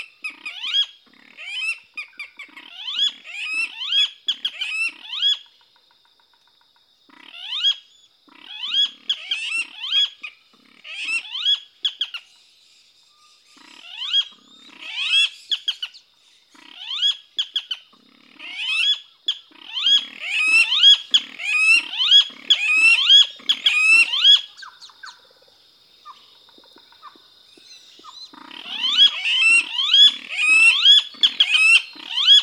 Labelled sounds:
Blackish Rail (Pardirallus nigricans)
- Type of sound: song